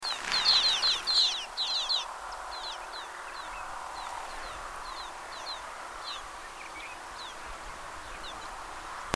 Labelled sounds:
Locust Finch (Paludipasser locustella)
- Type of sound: flight call
- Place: Malawi, Lilongwe airport dambo, Central Region
- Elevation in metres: 1200
- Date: 2015-12-04 08:38
- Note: Calls just at taking off and in flight. Small group of about 5-6 in the area, but sometimes on ground as single pair